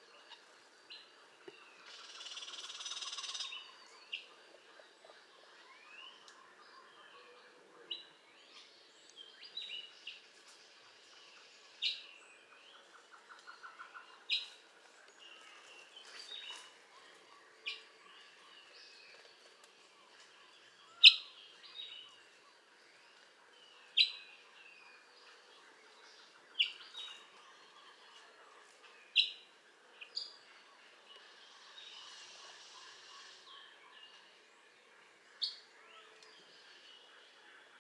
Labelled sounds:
Streak-backed Oriole (Icterus pustulatus)